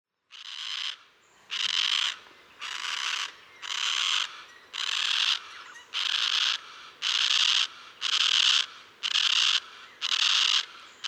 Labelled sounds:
Yellow-tailed Black Cockatoo (Zanda funerea)
- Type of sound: call
- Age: juvenile
- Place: Forth, Devonport City Council, Tasmania, Australia
- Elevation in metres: 50
- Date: 2019-10-22 08:30